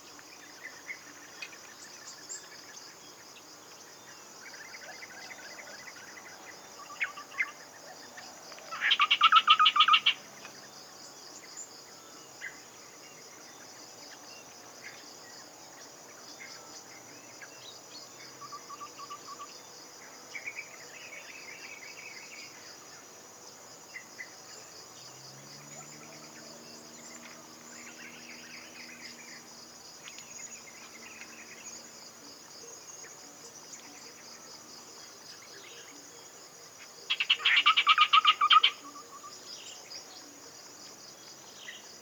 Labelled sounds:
Bold-striped Tit-Babbler (Mixornis bornensis)